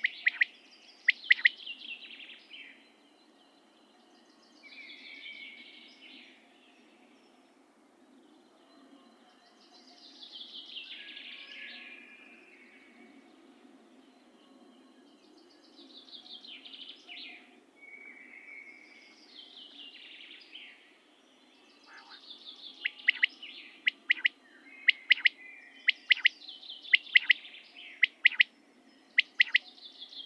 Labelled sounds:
Common Quail (Coturnix coturnix)
- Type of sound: song